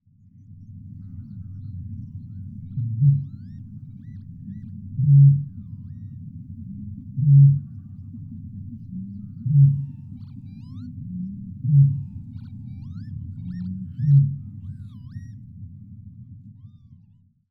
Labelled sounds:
Eurasian Bittern (Botaurus stellaris)
- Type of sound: song
- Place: Vinderup, Holstebro Municipality, Central Denmark Region, Denmark
- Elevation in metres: 0
- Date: 2024-03-25 10:14